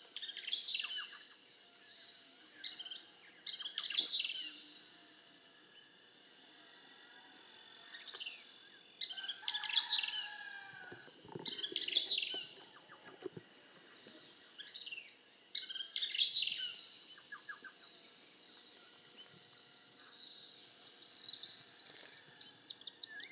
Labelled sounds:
Thick-billed Kingbird (Tyrannus crassirostris)
- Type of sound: dawn song